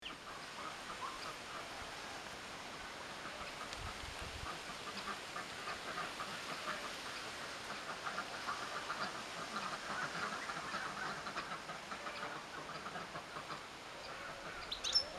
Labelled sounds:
European Goldfinch (Carduelis carduelis)
- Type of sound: call
- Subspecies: carduelis
- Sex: male
- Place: Toky, Pidvolochys'kyi district, Ternopil's'ka oblast, Ukraine
- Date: 2017-09-28 15:06